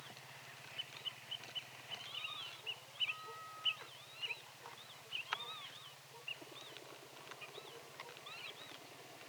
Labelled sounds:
Spotted Redshank (Tringa erythropus)
- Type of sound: nocturnal flight call
- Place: Durgun, Khovd, Mongolia
- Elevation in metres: 1200
- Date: 2022-09-05 06:00